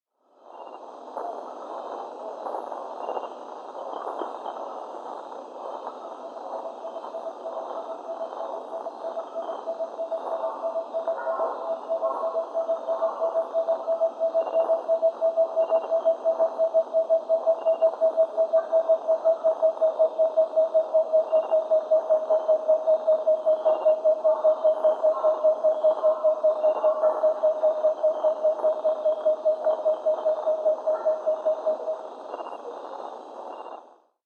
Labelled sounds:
Tawny-bellied Screech Owl (Megascops watsonii)